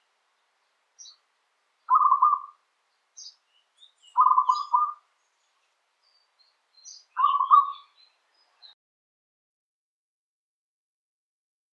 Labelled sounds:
Zebra Dove (Geopelia striata)
- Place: Tambon Lam Pho, Amphoe Bang Bua Thong, Chang Wat Nonthaburi, Thailand
- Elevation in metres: 0
- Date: 2021-01-20 11:30